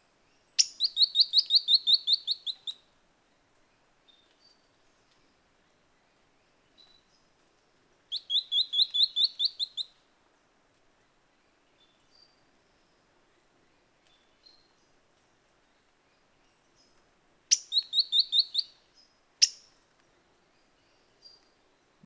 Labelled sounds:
Grey-throated Leaftosser (Sclerurus albigularis)
- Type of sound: call